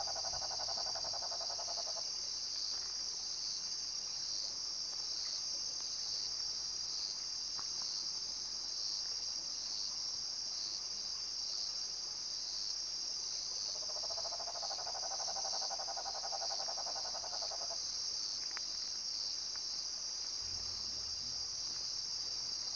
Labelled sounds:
Long-tufted Screech Owl (Megascops sanctaecatarinae)
- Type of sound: song